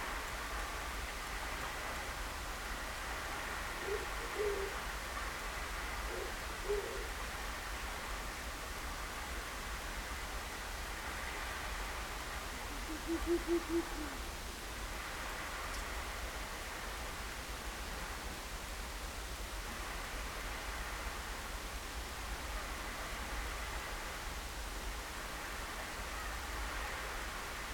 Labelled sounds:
Ural Owl (Strix uralensis)
- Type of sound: song